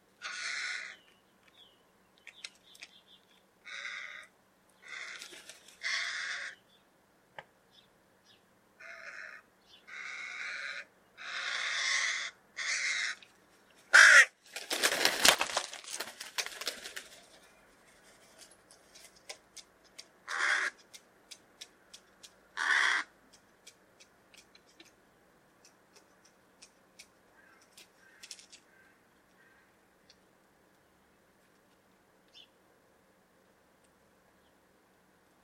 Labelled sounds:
Hooded Crow (Corvus cornix)